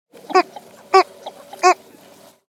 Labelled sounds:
Northern Shoveler (Spatula clypeata)
- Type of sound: call
- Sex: female
- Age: adult
- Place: powiat grodziski, Mazowieckie, Poland
- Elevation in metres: 110
- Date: 2021-04-27 12:00
- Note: male in the background